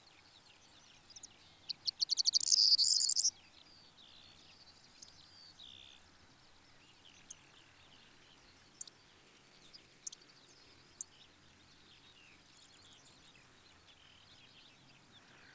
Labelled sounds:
Corn Bunting (Emberiza calandra)